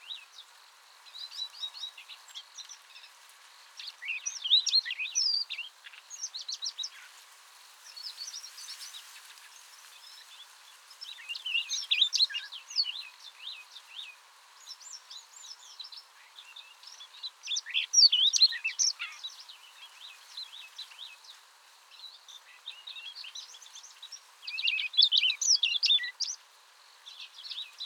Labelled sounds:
Siberian Rubythroat (Calliope calliope)
- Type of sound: subsong